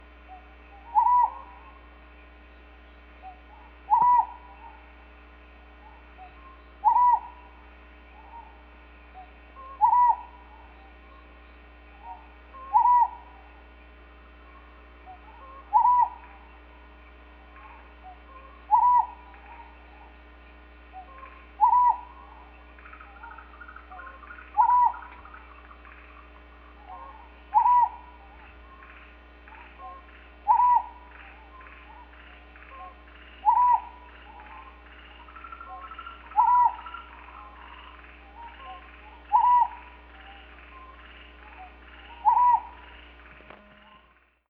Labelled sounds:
Ryukyu Scops Owl (Otus elegans)
- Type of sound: song
- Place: Taketomi, Yaeyama-gun, Okinawa, Japan
- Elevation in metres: 30
- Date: 2017-03-16 19:30